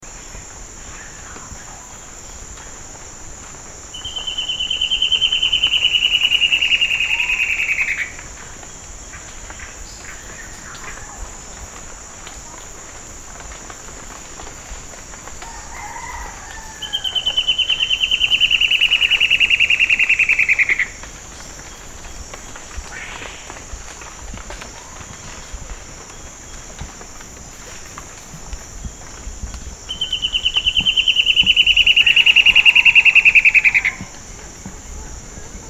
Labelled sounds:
White-browed Antbird (Myrmoborus leucophrys)
- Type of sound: song
- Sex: male
- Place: Carauari, State of Amazonas, Brazil
- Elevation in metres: 100
- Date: 2014-11-21 08:30